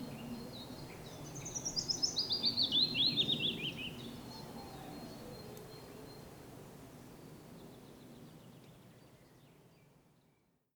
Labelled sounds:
Willow Warbler (Phylloscopus trochilus)
- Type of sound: song